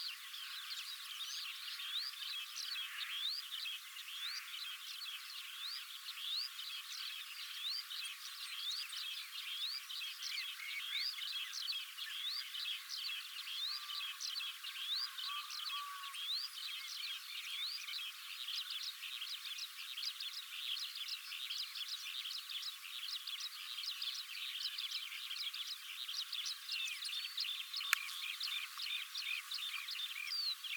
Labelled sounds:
Oriental Skylark (Alauda gulgula)
- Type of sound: song